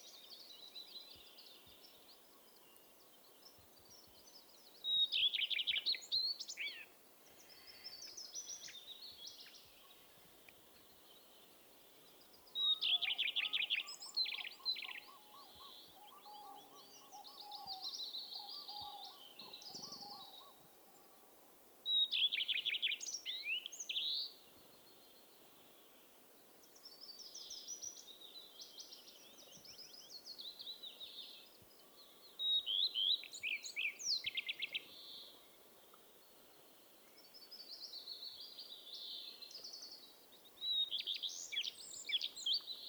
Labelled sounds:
Common Redstart (Phoenicurus phoenicurus)
- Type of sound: song